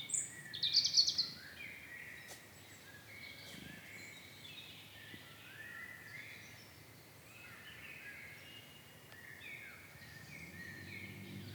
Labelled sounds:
European Robin (Erithacus rubecula)
- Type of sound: song